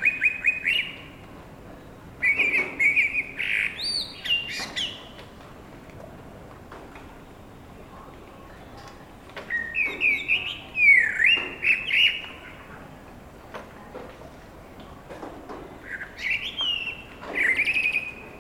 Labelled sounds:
Chinese Blackbird (Turdus mandarinus)
- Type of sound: song